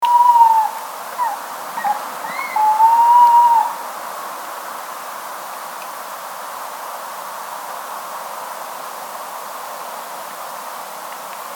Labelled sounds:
Tawny Owl (Strix aluco)
- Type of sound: call
- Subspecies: sylvatica
- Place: New Holland campsite, New Forest, Hampshire, England, United Kingdom
- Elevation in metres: 20
- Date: 2016-06-16 21:59